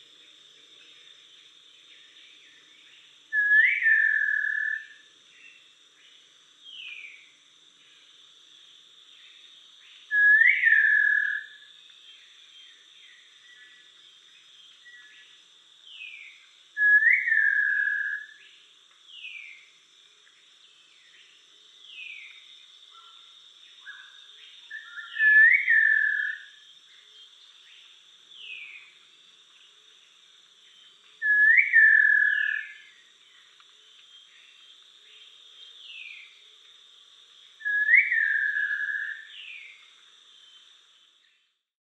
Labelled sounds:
Large Wren-Babbler (Turdinus macrodactylus)
- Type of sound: song